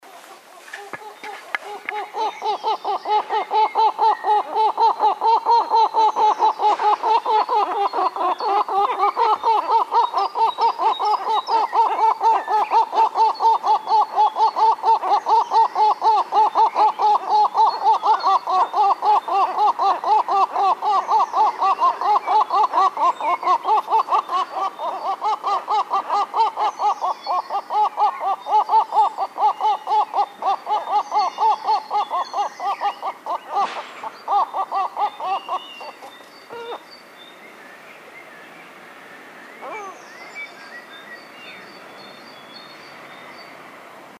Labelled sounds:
Lesser Black-backed Gull (Larus fuscus)
- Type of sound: call
- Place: Castricum, Castricum, Noord-Holland, Netherlands
- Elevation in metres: 0
- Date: 2018-05-03 16:58
- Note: Displaying male and female on roof. Same birds as in xc445006